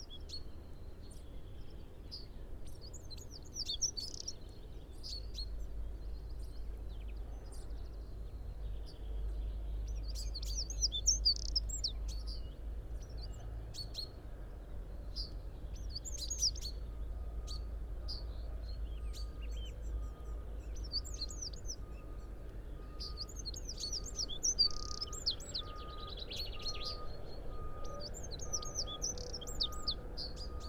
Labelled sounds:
Eurasian Wren (Troglodytes troglodytes)
- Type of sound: song
- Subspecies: troglodytes
- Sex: male
- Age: adult
- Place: Ryedale District (near Helperthorpe), North Yorkshire, England, United Kingdom
- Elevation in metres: 80
- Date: 2022-03-09 08:09
- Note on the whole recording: Wren song ... not edited ... background noise ... mating call of the reversing farm vehicle ... etc